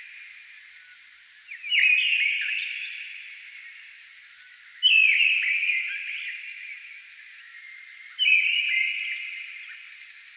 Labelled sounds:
Mistle Thrush (Turdus viscivorus)